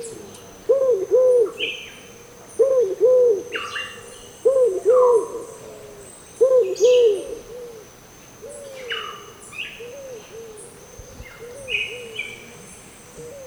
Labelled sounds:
Scaly-naped Pigeon (Patagioenas squamosa)
- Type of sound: song